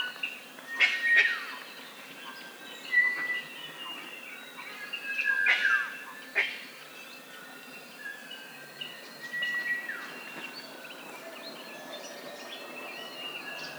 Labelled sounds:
White-thighed Hornbill (Bycanistes albotibialis)
- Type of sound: call